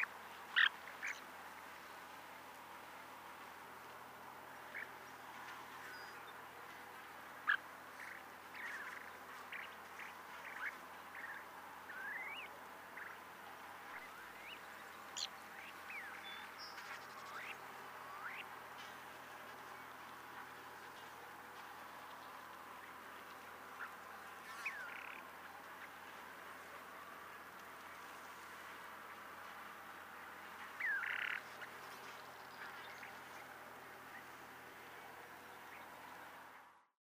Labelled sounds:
Snowy Plover (Charadrius nivosus)
- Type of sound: call